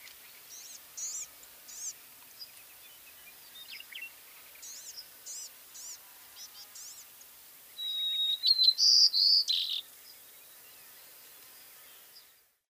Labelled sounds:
White-crowned Sparrow (Zonotrichia leucophrys)
- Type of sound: song